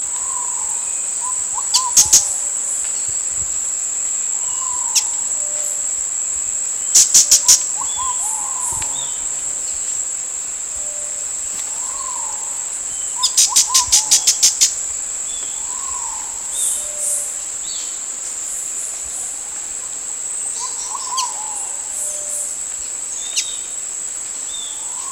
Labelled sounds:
White-shouldered Tanager (Loriotus luctuosus)
- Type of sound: call
- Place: Caño Colorado, Monagas, Venezuela
- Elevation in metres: 0
- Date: 1994-03-05
- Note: ID certainty 100%. (Archiv. tape 8 side B track 4 seq. A)